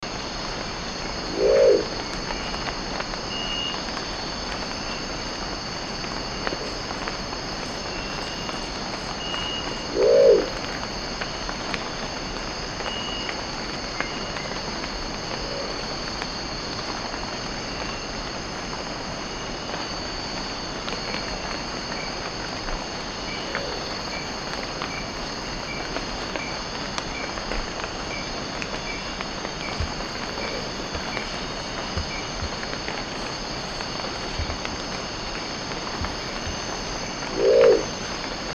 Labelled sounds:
Crested Owl (Lophostrix cristata)
- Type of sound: song
- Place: Anchicayá Nature Camp, Colombia
- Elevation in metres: 850
- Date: 2018-11-17 20:30